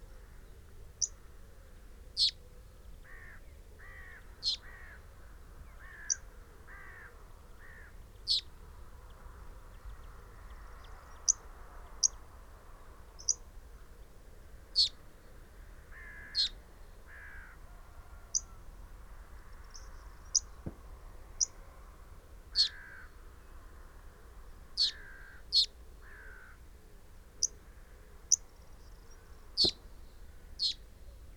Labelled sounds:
Corn Bunting (Emberiza calandra)
- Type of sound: call